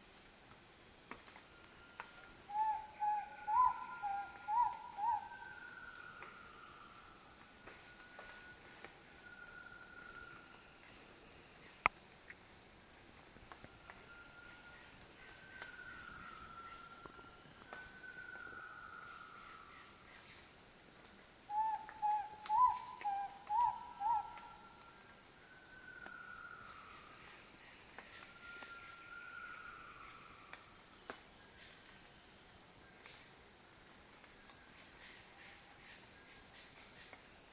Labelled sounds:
Spotted Antpitta (Hylopezus macularius)
- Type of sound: song